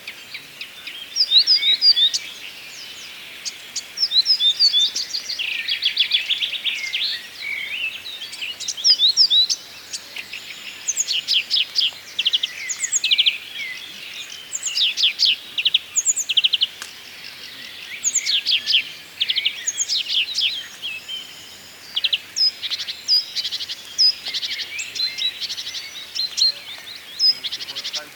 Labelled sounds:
Blyth's Reed Warbler (Acrocephalus dumetorum)
- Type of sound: song